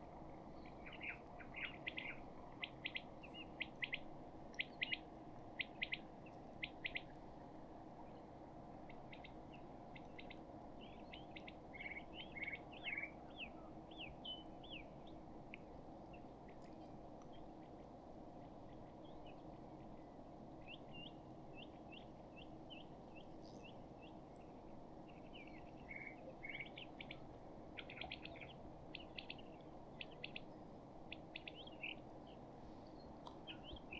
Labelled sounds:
Common Quail (Coturnix coturnix)
- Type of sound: song